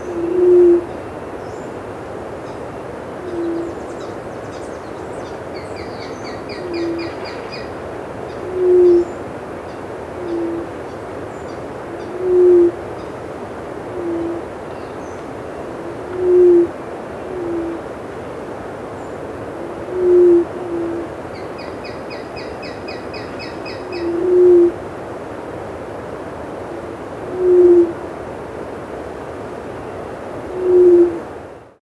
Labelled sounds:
White-throated Quail-Dove (Zentrygon frenata)
- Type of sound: song